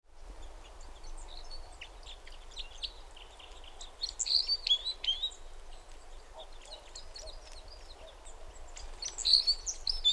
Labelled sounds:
Red Crossbill (Loxia curvirostra)
- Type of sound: song
- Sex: male
- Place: Gmina Lipowiec Kościelny, mławski, mazowieckie, Poland
- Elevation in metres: 160
- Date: 2017-01-22 09:00